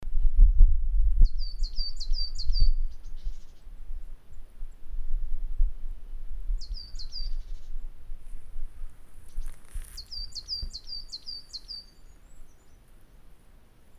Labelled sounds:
Coal Tit (Periparus ater)
- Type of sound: song
- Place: Szabadszállás, Kunszentmiklósi, Bács-Kiskun, Hungary
- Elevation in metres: 100
- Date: 2015-03-08 11:00